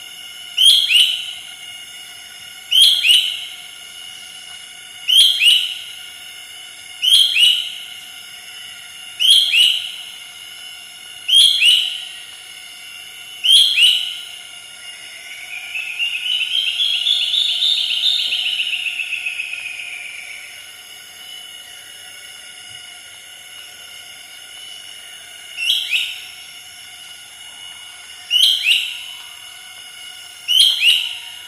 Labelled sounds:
Malaysian Hawk-Cuckoo (Hierococcyx fugax)
- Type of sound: song
- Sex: female, male
- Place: Mersing (near Endau), Johor, Malaysia
- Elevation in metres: 10
- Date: 2018-05-06 08:30